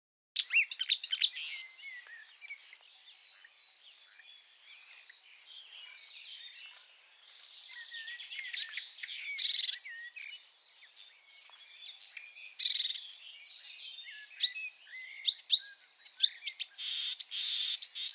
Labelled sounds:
Marsh Warbler (Acrocephalus palustris)
- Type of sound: song
- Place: Egelsee, near Hofstetten, Landsberg/Lech, Oberbayern, Bayern, Germany
- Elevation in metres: 650
- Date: 2017-05-21 06:03